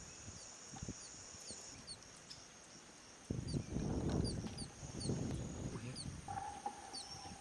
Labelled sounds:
Long-billed Starthroat (Heliomaster longirostris)
- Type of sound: flight call, song
- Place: Trilha Mata da Lagoa - Carajás, Parauapebas-PA, Pará, Brazil
- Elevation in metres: 700
- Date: 2023-09-11 8:55